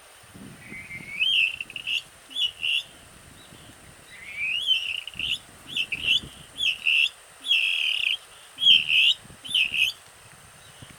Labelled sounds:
Plumbeous Rail (Pardirallus sanguinolentus)
- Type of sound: song
- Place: Imbituba, Imbituba, Santa Catarina, Brazil
- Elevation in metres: 0
- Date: 2013-12-27 17:25